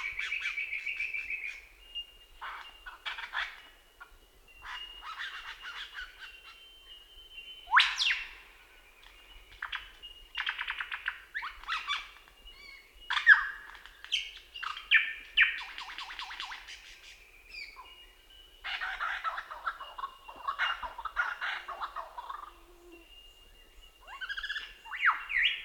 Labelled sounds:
Superb Lyrebird (Menura novaehollandiae)
- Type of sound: song